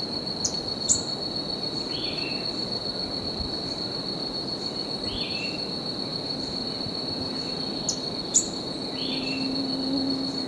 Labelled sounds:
Bronzy Inca (Coeligena coeligena)